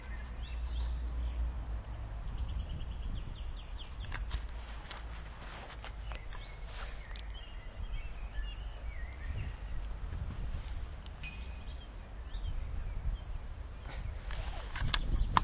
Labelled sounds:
European Greenfinch (Chloris chloris)
- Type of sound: song
- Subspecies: chloris
- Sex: male
- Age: adult
- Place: Gmina Kęty (near Kęty), Powiat oświęcimski, Małopolskie, Poland
- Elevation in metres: 280
- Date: 2021-04-23 13:37